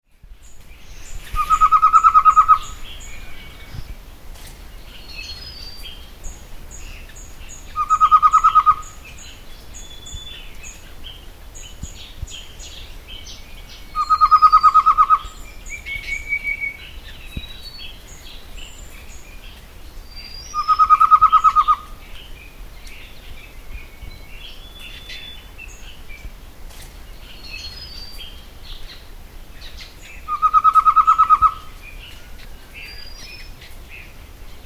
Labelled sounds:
Slender-billed Scimitar Babbler (Pomatorhinus superciliaris)
- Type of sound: song
- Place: Baihualing, Gaoligong Shan, Yunnan, China
- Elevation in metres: 1700
- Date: 2017-11-26 09:00